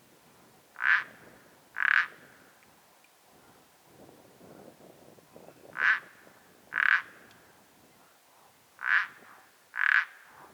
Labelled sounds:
Parsley Frog (Pelodytes punctatus)